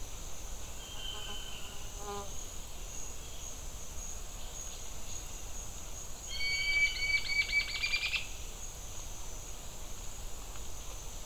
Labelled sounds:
Curve-billed Scythebill (Campylorhamphus procurvoides)